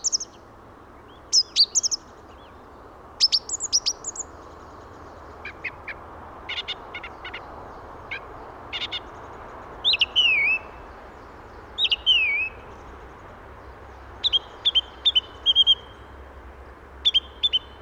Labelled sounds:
Song Thrush (Turdus philomelos)
- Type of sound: song